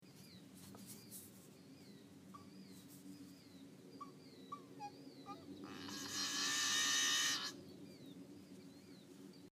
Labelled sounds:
Yellow-headed Blackbird (Xanthocephalus xanthocephalus)
- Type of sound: song
- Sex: male
- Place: Laguna Dam Conservation Area, Yuma County, Arizona, United States
- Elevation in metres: 50
- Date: 2016-05-11 08:00
- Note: Typical song phrase from a bird about 20' from me in a patch of cattails